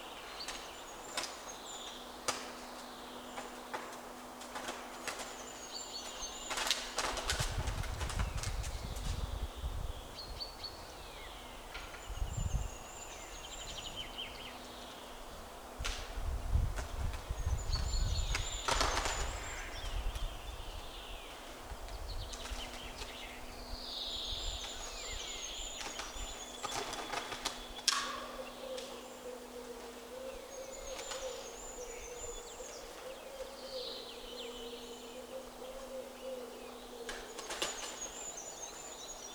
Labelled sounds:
Common Wood Pigeon (Columba palumbus)
- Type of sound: territorial wing flapping, wing beats
- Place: Hov, Uppsala, Uppsala län, Sweden
- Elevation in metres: 30
- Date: 2021-03-28 05:35